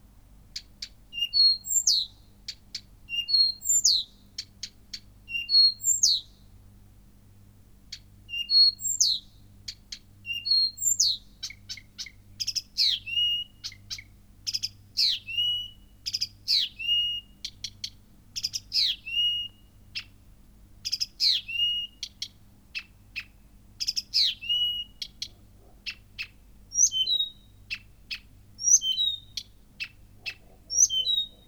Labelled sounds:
Blyth's Reed Warbler (Acrocephalus dumetorum)